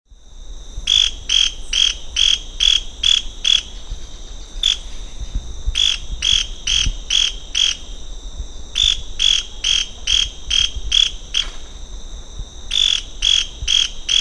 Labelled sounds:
Scale-crested Pygmy Tyrant (Lophotriccus pileatus)
- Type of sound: call
- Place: Above Cirialo, Cusco, Peru
- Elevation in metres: 1650
- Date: 2009-03-31 16:10